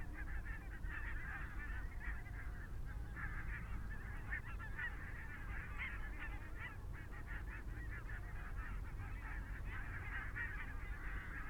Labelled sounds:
Pink-footed Goose (Anser brachyrhynchus)